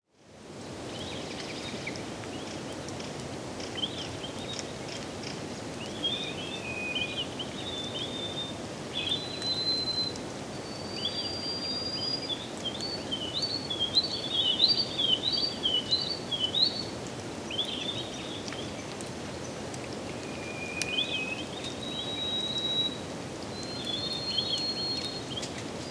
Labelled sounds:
Hume's Bush Warbler (Horornis brunnescens)
- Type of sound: call, song
- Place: near Ghopte, Bagmati, Central Region, Nepal
- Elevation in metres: 3400
- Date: 2023-03-08 08:30